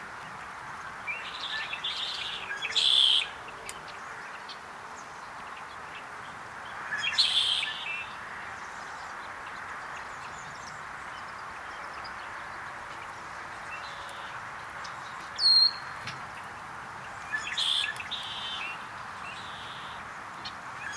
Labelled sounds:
Red-winged Blackbird (Agelaius phoeniceus)
- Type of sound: call
- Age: adult
- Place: Vancouver Island (near Victoria), Capital, British Columbia, Canada
- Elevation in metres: 10
- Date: 2021-09-25 18:00
- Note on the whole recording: Calls from single individual in tall tree on northwest shore of Swan Lake, with four other individuals calling from another tree about 20 meters distance